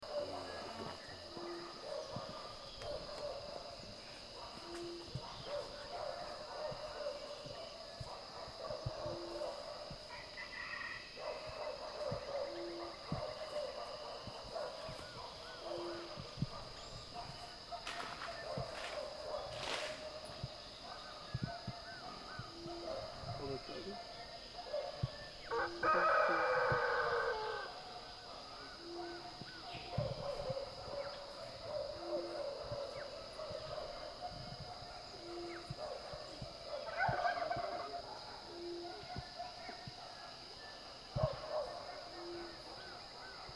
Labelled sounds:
White-throated Quail-Dove (Zentrygon frenata)
- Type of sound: song
- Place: Within hour walk, down Plataforma, San Martin, Peru
- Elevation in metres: 1500
- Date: 2013-09-22 06:27
- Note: Sorry for this pinnacle of crappiness -record recording :) High-pass <300Hz, volume up